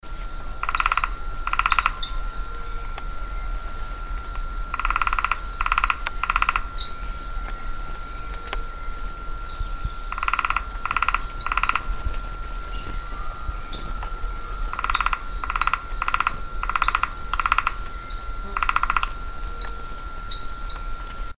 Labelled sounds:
Rufous-breasted Piculet (Picumnus rufiventris)
- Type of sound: drumming
- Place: Pantiacolla Lodge, Manu, Madre de Dios, Peru
- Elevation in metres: 450
- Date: 2009-09-16 06:20
- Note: Mic/line buzz - wish I knew how to filter it! (Tips?)